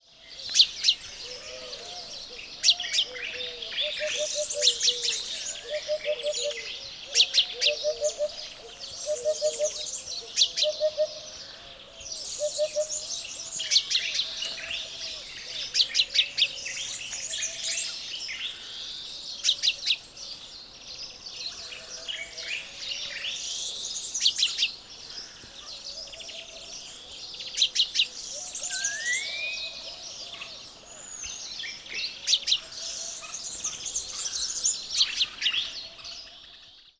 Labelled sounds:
Common Chaffinch (Fringilla coelebs)
- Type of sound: call
- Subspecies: spodiogenys
- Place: Mazzouna, Sidi Bou Zid, Tunisia
- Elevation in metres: 120
- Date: 2016-02-12 07:15